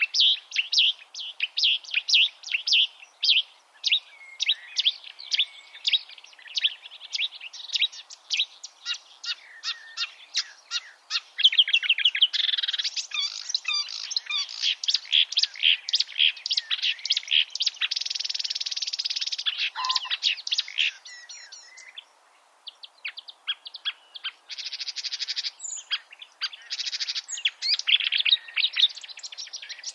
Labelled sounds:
Marsh Warbler (Acrocephalus palustris)
- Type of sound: song